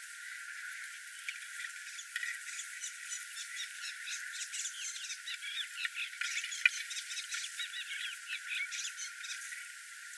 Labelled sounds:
Eastern Olivaceous Warbler (Iduna pallida)
- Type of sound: song